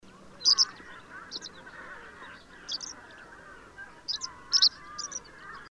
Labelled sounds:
Horned Lark (Eremophila alpestris)
- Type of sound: call
- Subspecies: brandti
- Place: Telmen Nuur, Mongolia
- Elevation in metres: 2170
- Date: 2013-05-26 08:10